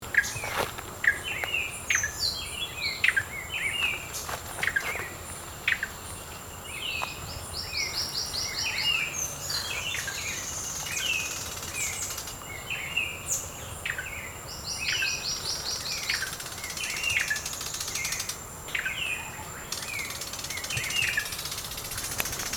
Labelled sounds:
Grey-breasted Wood Wren (Henicorhina leucophrys)
- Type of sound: call
- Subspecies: hilaris
- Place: Colibri Trail, Rio Ayampe Reserve, Manabí Province, Ecuador
- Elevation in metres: 30
- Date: 2022-02-26 09:00
- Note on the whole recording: About 10m away in understory of forest